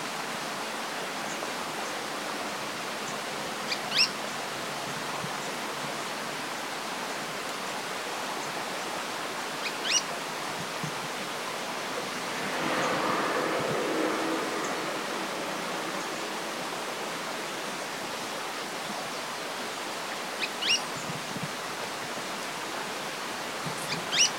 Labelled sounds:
Azara's Spinetail (Synallaxis azarae)
- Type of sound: song